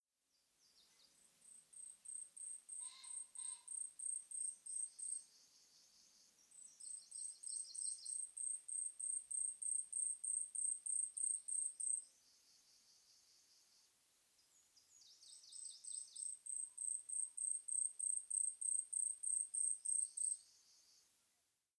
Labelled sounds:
Asian Stubtail (Urosphena squameiceps)
- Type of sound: song
- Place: 妙峰山玫瑰谷, Beijing, China
- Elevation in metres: 1300
- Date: 2023-05-21 10:10